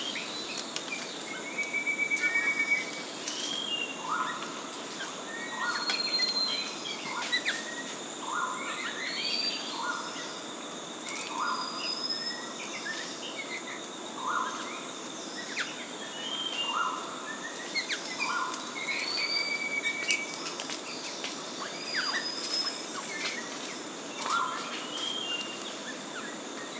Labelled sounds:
White-cheeked Laughingthrush (Pterorhinus vassali)
- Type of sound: call